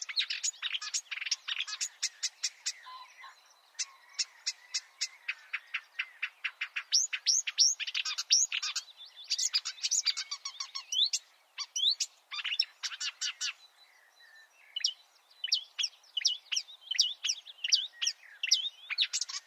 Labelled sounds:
Marsh Warbler (Acrocephalus palustris)
- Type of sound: song